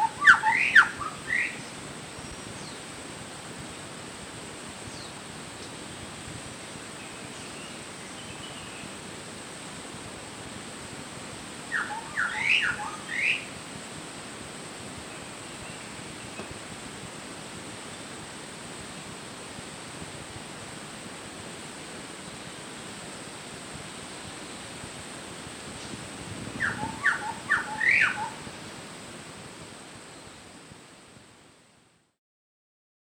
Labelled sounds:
Javan Scimitar Babbler (Pomatorhinus montanus)
- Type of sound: song